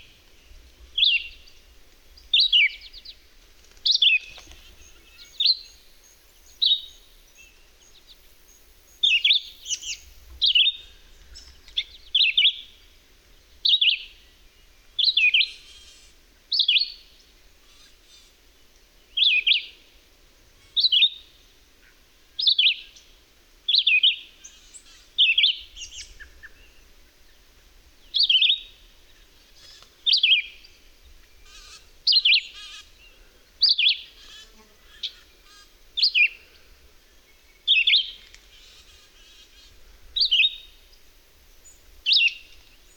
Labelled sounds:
Red-eyed Vireo (Vireo olivaceus)